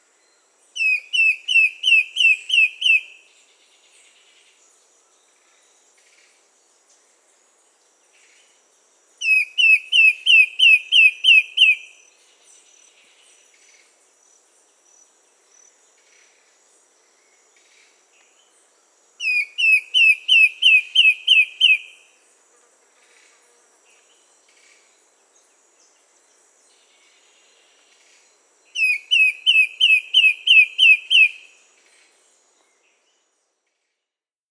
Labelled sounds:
Sooty Antbird (Percnostola fortis)
- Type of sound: song